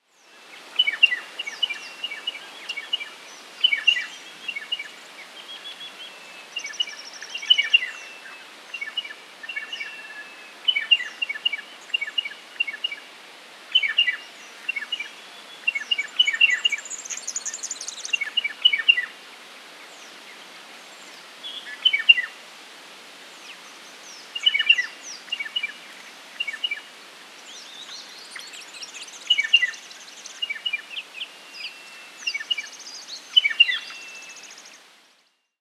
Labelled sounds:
Striated Pardalote (Pardalotus striatus)
- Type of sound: song
- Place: Gluepot, South Australia, Australia
- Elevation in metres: 70
- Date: 2016-08-31 08:00